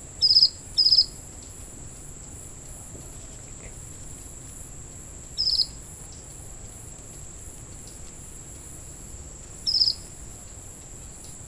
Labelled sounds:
Red Avadavat (Amandava amandava)